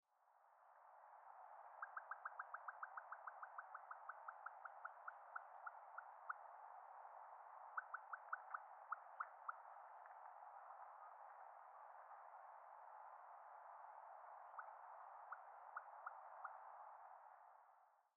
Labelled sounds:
Moustached Turca (Pteroptochos megapodius)
- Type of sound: call
- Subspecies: megapodius
- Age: adult
- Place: Cerro Manquehue, Chile
- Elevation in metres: 1500
- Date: 2020-09-15 11:30